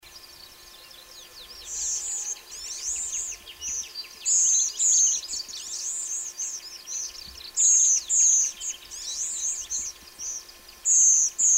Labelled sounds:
Common Jery (Neomixis tenella)
- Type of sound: song
- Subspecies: decaryi
- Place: La Table National Park, Tulear, Madagascar
- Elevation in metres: 10
- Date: 2013-12-26 07:30